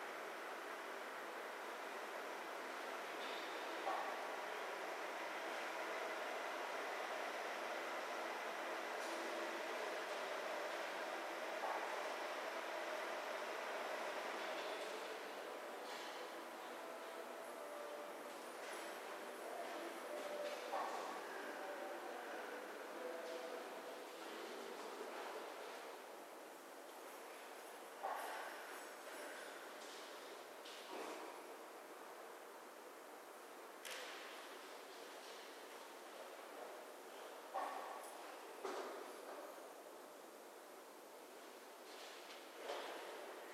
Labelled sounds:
Hooded Crow (Corvus cornix)